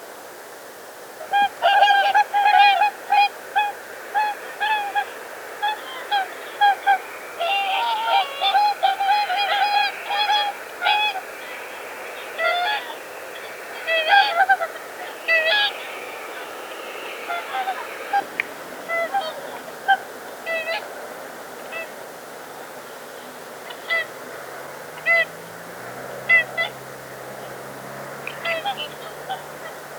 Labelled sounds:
Whooper Swan (Cygnus cygnus)
- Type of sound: call, duet
- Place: Greifswald, Mecklenburg-Vorpommern, Germany
- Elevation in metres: 0
- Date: 2020-12-05 14:00
- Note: Group of 20 Swans (incl. 4 juv.) foraging on a field; (Mesekenhagen) same birds as in XC607097 orig.: 24bit wav 48kHz 52s; mp3: 320 kBps, HP: 800Hz 6dB, NR 6dB Tascam DR-100MkIII with 40cm Parabola